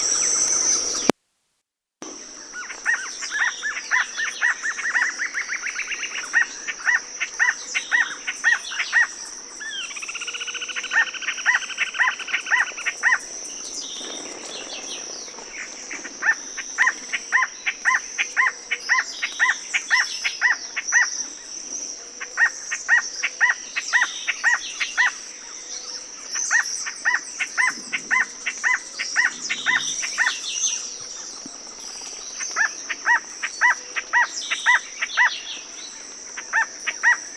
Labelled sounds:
Rio Branco Antbird (Cercomacra carbonaria)
- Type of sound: song